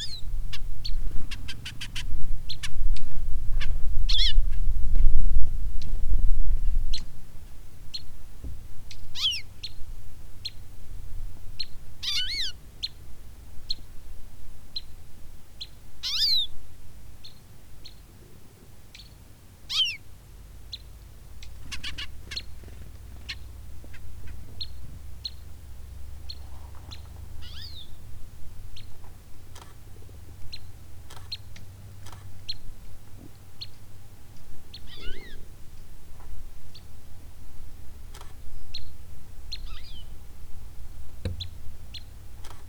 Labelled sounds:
Thick-billed Siskin (Spinus crassirostris)
- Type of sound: call